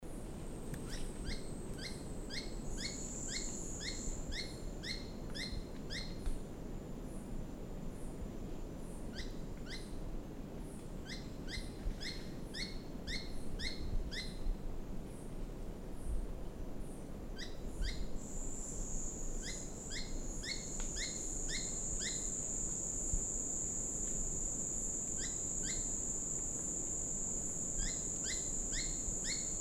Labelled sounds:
Buff-throated Tody-Tyrant (Hemitriccus rufigularis)
- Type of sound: song
- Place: Nuevo Mundo, Resguardo Indígena Jardín de la Sierra, Orito, Putumayo, Colombia
- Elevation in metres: 1000
- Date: 2016-05-22 14:00
- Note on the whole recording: First records of Buff-throated Tody-tyrant (Hemitriccus rufigularis) for Colombia found in the SE Andean slopes of Putumayo. A short note is already in preparation